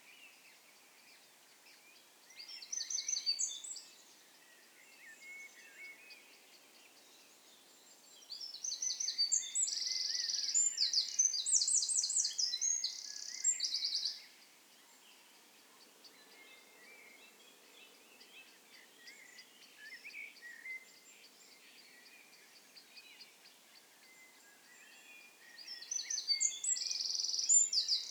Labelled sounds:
Eurasian Wren (Troglodytes troglodytes)
- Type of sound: song